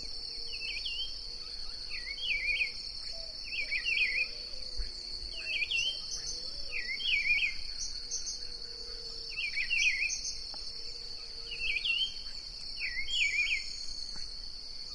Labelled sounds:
Buff-throated Saltator (Saltator maximus)
- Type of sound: song